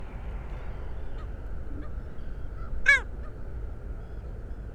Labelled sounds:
Slender-billed Gull (Chroicocephalus genei)
- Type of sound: flight call
- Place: Hyères, Var, Provence-Alpes-Côte d'Azur, France
- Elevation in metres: 0
- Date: 2018-05-01 11:00